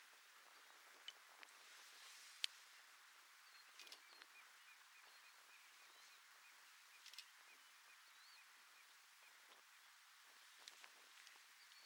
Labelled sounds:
Piping Plover (Charadrius melodus)
- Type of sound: song
- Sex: male
- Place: Boyd Lake State Park, Larimer County, Colorado, United States
- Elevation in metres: 1500
- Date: 2017-05-10 07:30
- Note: Rapid series "pip-pip-pip..."; one of several vocalizations given by adult male apparently establishing a territory on exposed sandbar and mudflats. Vagrant at this location. Recording amplified 10x and filtered to reduce wind noise. Same bird as XC369624